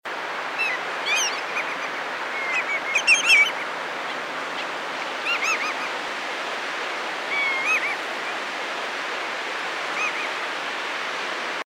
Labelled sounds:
Willet (Tringa semipalmata)
- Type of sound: flight call
- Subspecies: inornata
- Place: East Jetty, Cameron Par., LA, United States
- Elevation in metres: 0
- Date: 2013-11-18 16:30
- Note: Natural calls from a bird flying by over mudflats by Gulf with incoming tide where there was a mixed shorebird flock. At 3 sec, there is an overlapping Tringa melanoleuca